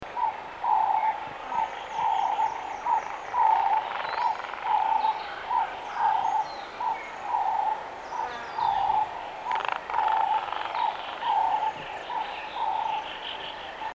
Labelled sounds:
Ring-necked Dove (Streptopelia capicola)
- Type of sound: song
- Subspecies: tropica
- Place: Asante Africa Camp, Kilosa, Mikumi NP edge, Morogoro Region, Tanzania
- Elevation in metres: 550
- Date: 2017-10-11 09:52